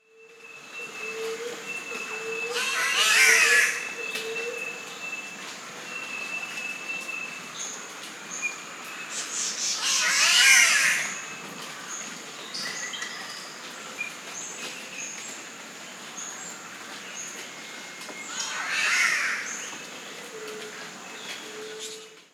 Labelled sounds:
Spotted Catbird (Ailuroedus maculosus)
- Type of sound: song
- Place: Mt Lewis, Atherton Tableland, Qld, Australia
- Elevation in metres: 1000
- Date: 2017-01-19 07:30